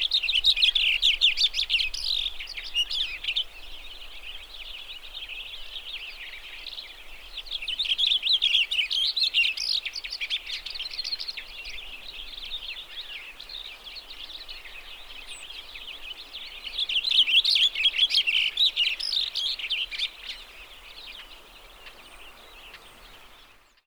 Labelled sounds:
Cassin's Finch (Haemorhous cassinii)